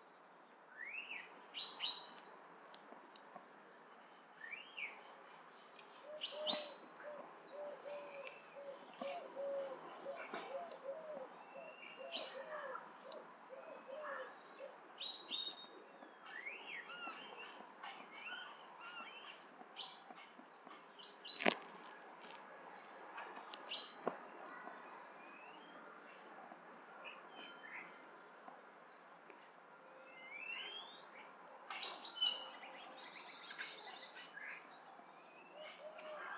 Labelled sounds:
Common Starling (Sturnus vulgaris)
- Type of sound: song